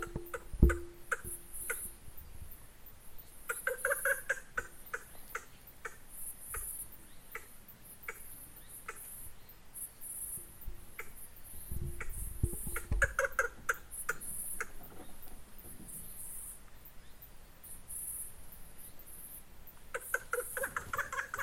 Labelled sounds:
Andean Motmot (Momotus aequatorialis)
- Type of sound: flight call, song
- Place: Santa Rosa de Osos, Antioquia, Colombia
- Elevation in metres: 2700
- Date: 2016-04-13 18:30
- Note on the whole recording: the same individual of the recordings XC329986 s XC329987 andXC329988